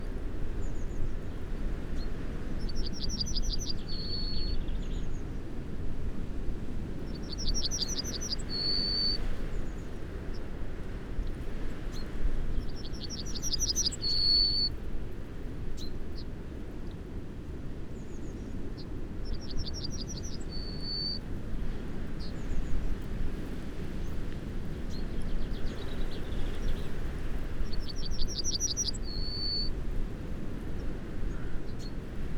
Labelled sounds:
Yellowhammer (Emberiza citrinella)
- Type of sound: song
- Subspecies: citrinella
- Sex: male
- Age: adult
- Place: Ryedale District, (near Helperthorpe), North Yorkshire, England, United Kingdom
- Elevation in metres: 80
- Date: 2020-03-10 05:48
- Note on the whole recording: Yellowhammer song ... parabolic dpa 4060s to MixPre3 ... not filtered ... background noise